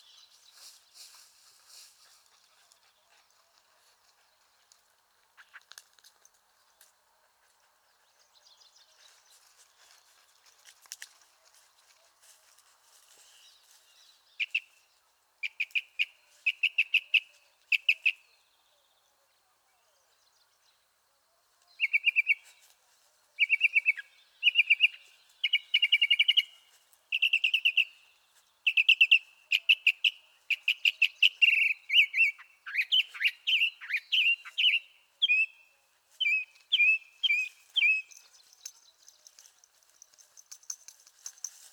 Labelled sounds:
Northern Mockingbird (Mimus polyglottos)